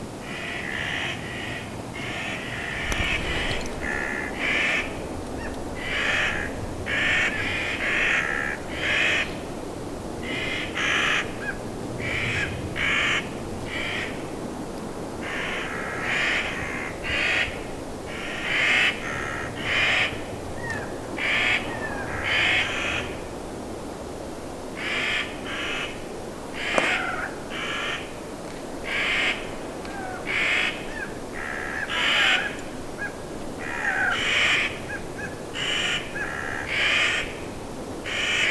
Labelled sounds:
Clark's Nutcracker (Nucifraga columbiana)
- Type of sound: call
- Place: Lake George, Mammoth Lakes, Mono County, California, United States
- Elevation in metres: 2800
- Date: 2017-11-11 11:21
- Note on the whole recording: Recorded in a picnic area along the shore of a Lake. Human voices may be audible in the background. Habitat: open lodgepole pine forest. Equipment: Sony PCM-M10 recorder and a Sennheiser ME67 microphone. Edits: trimmed and normalized to -3 dB